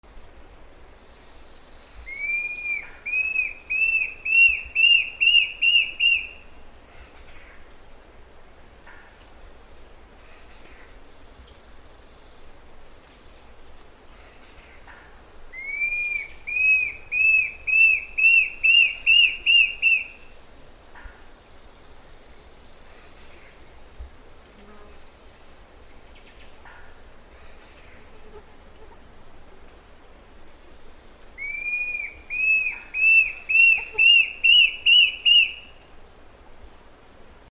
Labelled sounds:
Tufted Antshrike (Mackenziaena severa)
- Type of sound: Song
- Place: Brazil São josé dos Campos/SP, Brazil
- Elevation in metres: 700
- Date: 2010-03-15